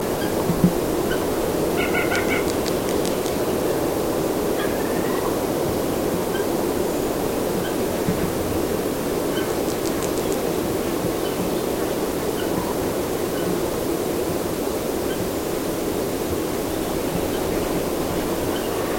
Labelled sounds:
White-breasted Nuthatch (Sitta carolinensis)
- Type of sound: call
- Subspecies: tenuissima
- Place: Mosquito Meadow Road, near Sherman Pass, Tulare County, California, United States
- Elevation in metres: 2700
- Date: 2017-07-03 15:07